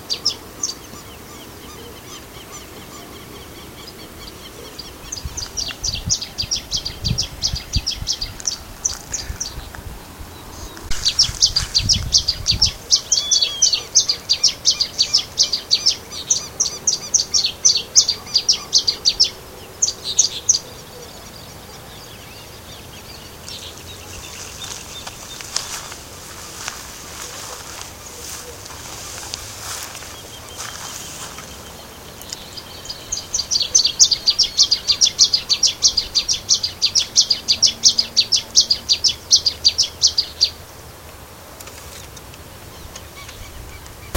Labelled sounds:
Long-tailed Reed Finch (Donacospiza albifrons)
- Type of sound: song